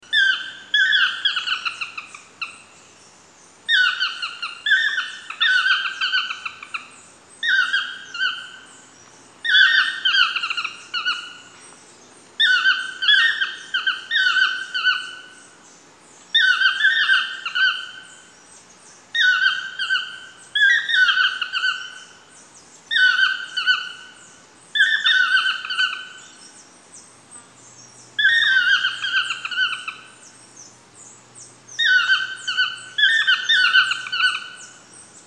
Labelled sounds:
Yellow-throated Toucan (Ramphastos ambiguus)
- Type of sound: song
- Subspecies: swainsonii
- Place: La Selva biological station, Heredia, Costa Rica
- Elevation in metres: 60
- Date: 2019-01-31